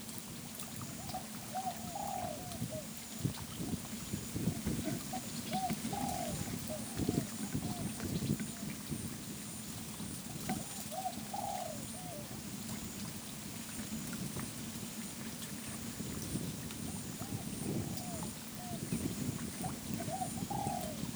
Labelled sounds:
Spotted Dove (Spilopelia chinensis)
- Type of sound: song